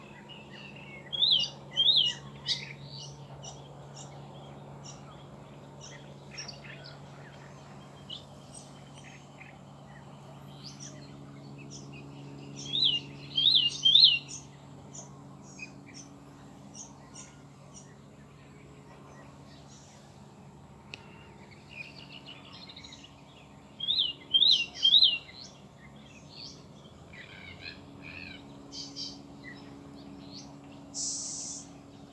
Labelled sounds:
Leaden Flycatcher (Myiagra rubecula)
- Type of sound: song
- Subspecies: concinna
- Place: Muirhead, City of Darwin, Northern Territory, Australia
- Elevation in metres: 20
- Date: 2023-07-15 07:49